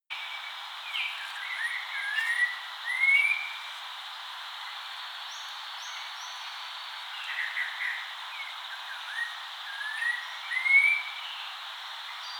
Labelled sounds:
Tanzanian Illadopsis (Illadopsis distans)
- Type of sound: song
- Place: Mafuta_to_Ubiri_Village_muddy_forest_road_artifical_halfway_point_South_Ukingu_(aka_Nguru)_Tanzania_(600-740m), Tanzania
- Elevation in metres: 700
- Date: 2021-09-07 07:02
- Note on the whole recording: Same as XC736673